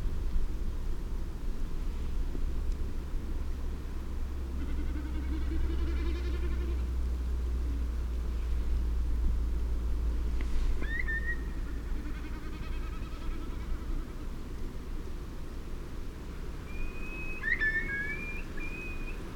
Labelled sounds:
Common Snipe (Gallinago gallinago)
- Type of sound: song